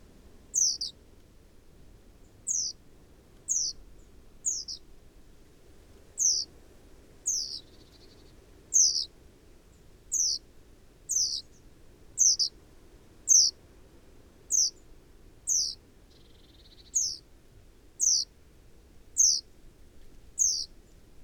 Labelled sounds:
Great Tit (Parus major)
- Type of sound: call
- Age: juvenile
- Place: Ryedale District (near Helperthorpe), North Yorkshire, England, United Kingdom
- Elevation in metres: 80
- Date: 2014-08-04 08:53
- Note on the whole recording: Great tit fledgling on the ground ... not filtered ... parabolic ... windy ... almost stepped on the irate little chap